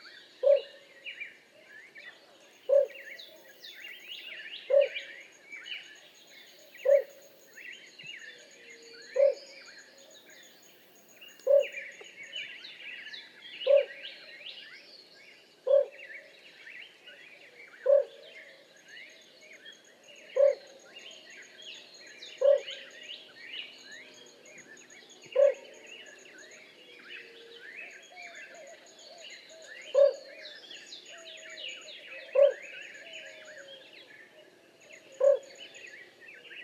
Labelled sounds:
Russet-crowned Motmot (Momotus mexicanus)
- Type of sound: call